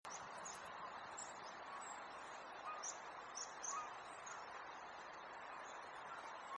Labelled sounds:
Meadow Pipit (Anthus pratensis)
- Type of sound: call
- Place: Margem do Rio Minho, Vila Nova de Cerveira, Viana do Castelo, Portugal
- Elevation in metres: 0
- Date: 2019-02-02 12:40